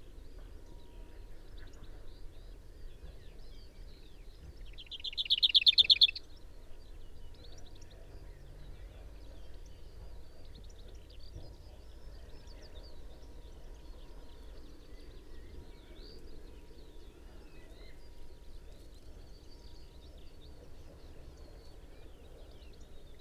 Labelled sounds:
Lesser Whitethroat (Curruca curruca)
- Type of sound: song